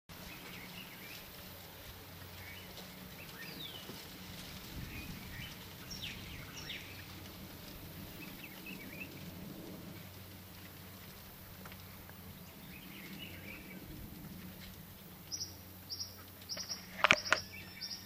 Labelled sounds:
Rufous-browed Peppershrike (Cyclarhis gujanensis)
- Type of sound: song
- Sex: male
- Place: Belize District, Belize
- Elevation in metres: 10
- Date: 2016-12-31 10:30